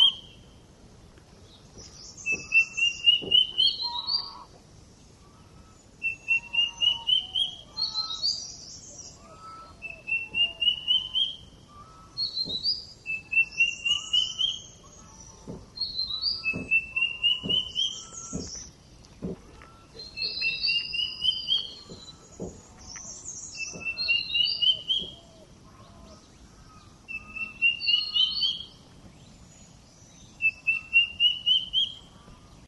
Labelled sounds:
Fork-tailed Drongo-Cuckoo (Surniculus dicruroides)
- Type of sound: call